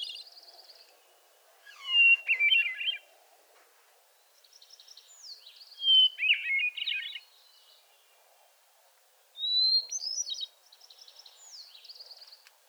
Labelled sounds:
Hermit Thrush (Catharus guttatus)
- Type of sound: song